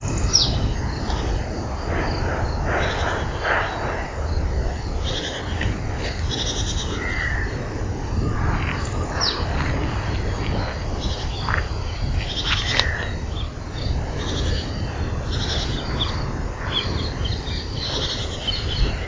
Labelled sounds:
Cinereous Tit (Parus cinereus)
- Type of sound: call, flight call
- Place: Indian Institute of Science Bangalore (near Bengaluru), Bangalore Urban, Karnataka, India
- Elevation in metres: 950
- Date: 2014-11-20 18:00
- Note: Noise reduction used